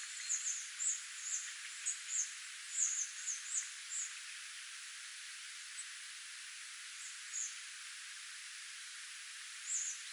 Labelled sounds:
Hawfinch (Coccothraustes coccothraustes)
- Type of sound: call